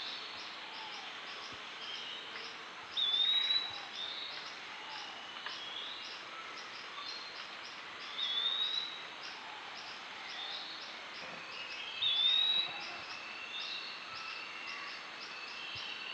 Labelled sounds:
Eastern Wood Pewee (Contopus virens)
- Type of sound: call